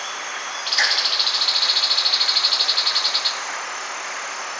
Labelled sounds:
Grey-headed Babbler (Stachyris poliocephala)
- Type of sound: call
- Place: Campground, Poring Hot Springs, Malaysia
- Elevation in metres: 500
- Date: 2018-02-27 07:00